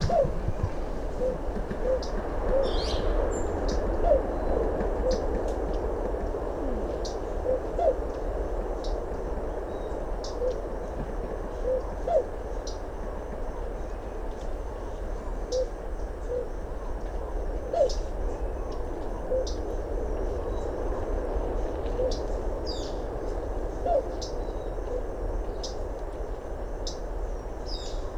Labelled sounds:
Russet-crowned Motmot (Momotus mexicanus)
- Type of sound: song
- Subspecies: mexicanus
- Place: Isla del Rey, Nayarit, San Blas, Nayarit, Mexico
- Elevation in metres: 10
- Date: 2019-02-01 10:00
- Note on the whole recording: wildtronics mono amplified tascam Dr05 Normalized in Audacity